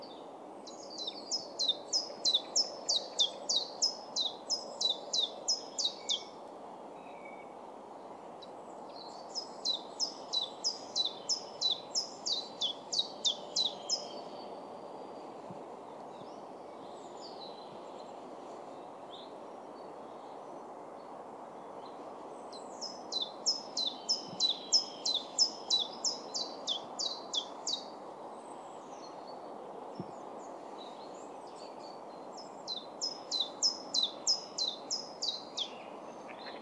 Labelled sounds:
Common Chiffchaff (Phylloscopus collybita)
- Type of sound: song
- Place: Baggböle, Umeå, Västerbottens län, Sweden
- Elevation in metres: 10
- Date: 2017-05-03 07:00